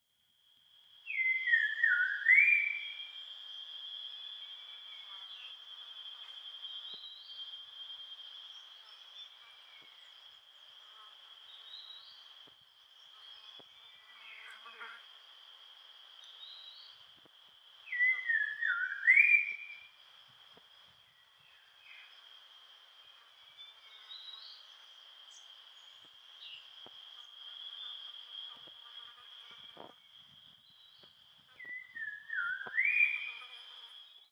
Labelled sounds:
Scarlet-faced Liocichla (Liocichla ripponi)
- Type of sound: song
- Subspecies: wellsi
- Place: Phou Sam Soum, Xiangkhouang, Laos
- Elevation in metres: 2200
- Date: 2023-04-22 12:30
- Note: A 2nd bird responding in the distance; same as XC797095